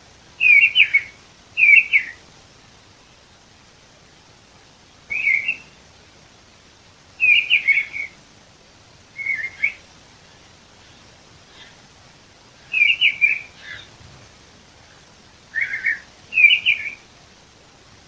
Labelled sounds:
Mistle Thrush (Turdus viscivorus)
- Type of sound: song